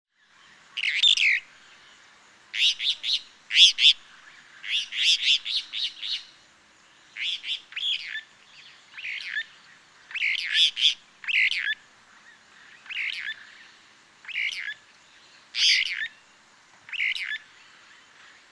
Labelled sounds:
Yellow-billed Shrike (Corvinella corvina)
- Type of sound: call, song
- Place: Janjanbureh, Janjanbureh, Central River, Gambia
- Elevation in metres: 10
- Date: 2018-06-23 10:00
- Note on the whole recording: Song and call, at the end in flight. Two birds